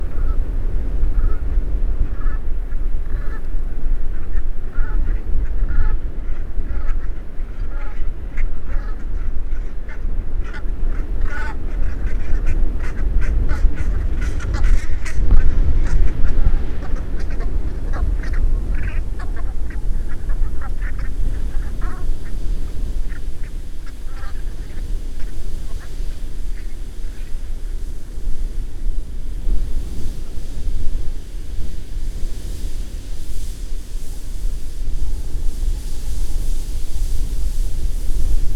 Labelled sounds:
Brant Goose (Branta bernicla)
- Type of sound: flight call
- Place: Suffolk Coastal District (near Butley), Suffolk, England, United Kingdom
- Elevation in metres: 0
- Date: 2014-11-13 09:37
- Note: Brent geese flight call ... not filtered ... parabolic ... very ...very ... windy